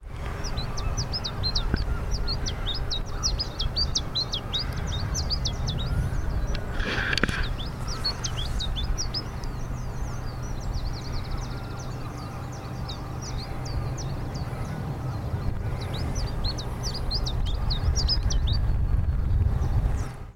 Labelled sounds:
Common Chiffchaff (Phylloscopus collybita)
- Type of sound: song
- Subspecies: tristis
- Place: Girdle Ness, Aberdeen, United Kingdom
- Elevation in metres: 10
- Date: 2020-04-11 10:30
- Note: One of the three birds that have been present here recently. Singing from low down in a small conifer